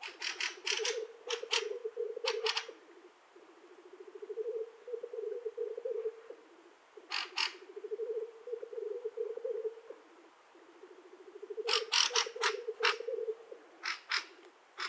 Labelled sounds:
Black Grouse (Lyrurus tetrix)